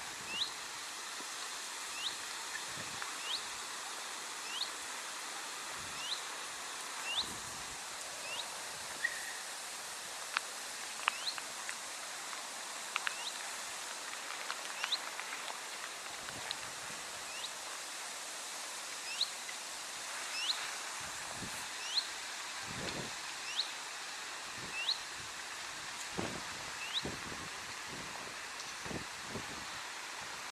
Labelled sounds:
Willow Warbler (Phylloscopus trochilus)
- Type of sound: call